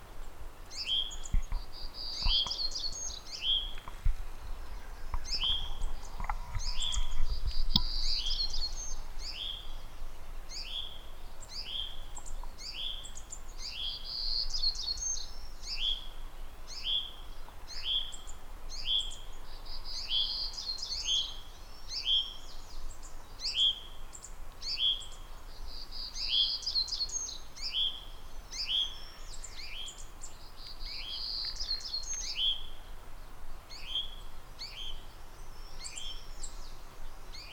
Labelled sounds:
Townsend's Warbler (Setophaga townsendi)
- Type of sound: Recorded on a Marantz PMD661 recorder using a Sennheiser ME66 microphone. playback-used:no